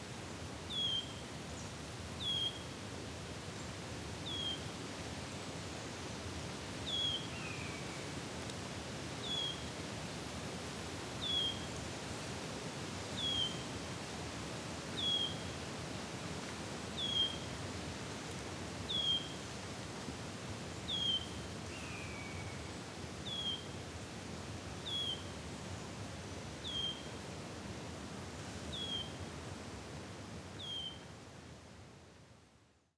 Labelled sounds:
Wood Warbler (Phylloscopus sibilatrix)
- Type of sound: alarm call